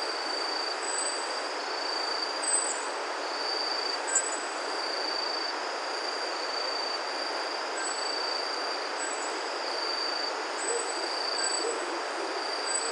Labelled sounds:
African Wood Owl (Strix woodfordii)
- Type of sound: call